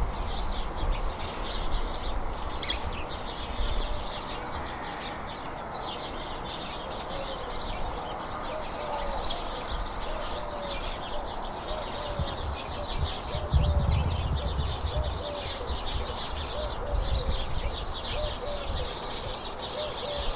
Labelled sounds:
House Sparrow (Passer domesticus)
- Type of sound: call